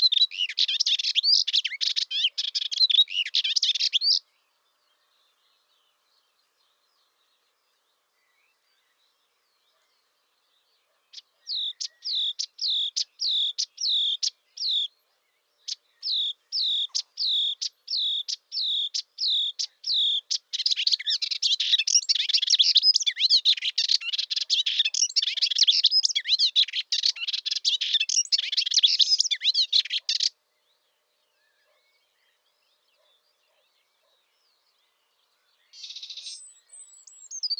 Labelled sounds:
Melodious Warbler (Hippolais polyglotta)
- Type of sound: song